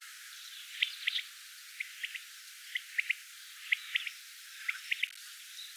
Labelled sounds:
Common Quail (Coturnix coturnix)
- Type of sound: song
- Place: Westbroek, De Bilt, Utrecht, Netherlands
- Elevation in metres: 0
- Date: 2016-05-18 14:00